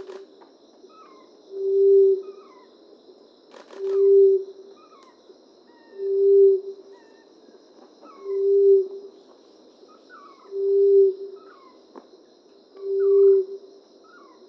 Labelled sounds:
Common Emerald Dove (Chalcophaps indica)